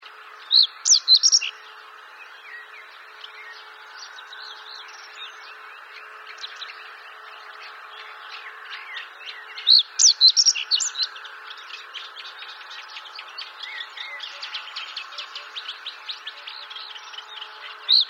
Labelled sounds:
Common Reed Bunting (Emberiza schoeniclus)
- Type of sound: song
- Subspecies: witherbyi
- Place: Embassament d'Utxesa-Secà, Segrià, Catalunya, Spain
- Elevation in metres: 150
- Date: 2013-06-22 06:31